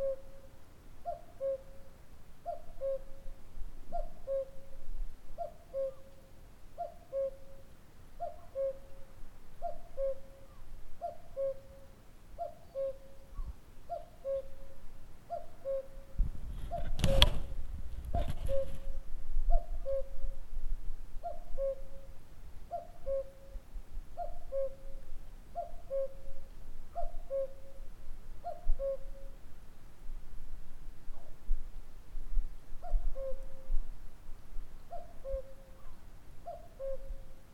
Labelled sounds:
Common Cuckoo (Cuculus canorus)
- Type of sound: song